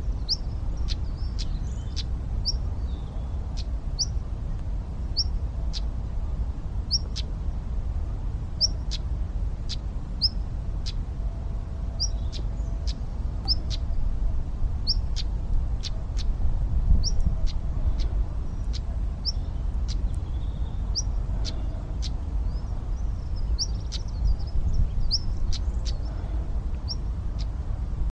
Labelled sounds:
European Stonechat (Saxicola rubicola)
- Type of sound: call